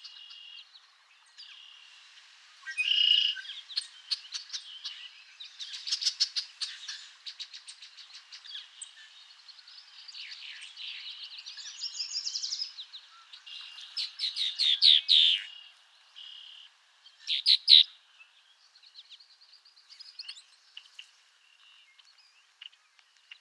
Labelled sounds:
Red-winged Blackbird (Agelaius phoeniceus)